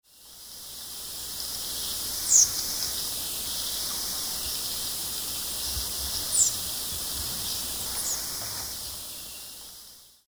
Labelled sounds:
Silver-backed Tanager (Stilpnia viridicollis)
- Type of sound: call, calls
- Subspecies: fulvigula
- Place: Loja: Sozoranga area, Ecuador
- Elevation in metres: 1700
- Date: 1997-11-15